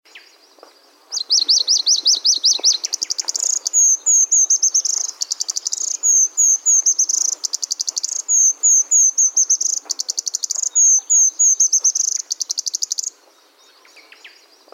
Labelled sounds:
Stripe-throated Jery (Neomixis striatigula)
- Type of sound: song
- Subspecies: pallidior
- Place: Ifaty (Mossa park), ca 26 km N of Toliara, Toliara Prov., Madagascar
- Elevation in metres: 30
- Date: 2007-11-24 06:00
- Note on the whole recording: A second individual showing variation within population. Natural song